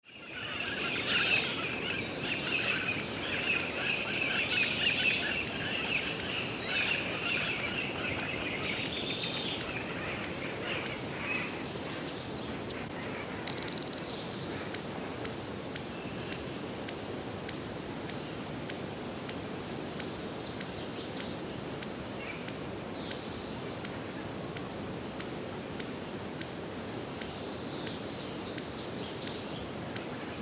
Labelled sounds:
White-bellied Hummingbird (Elliotomyia chionogaster)
- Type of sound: song?
- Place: Jujuy: 4 km WNW monolith in PN Calilegua, Argentina
- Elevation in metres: 1500
- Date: 2000-02-07 08:00
- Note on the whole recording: Tape ref. (B 555-612)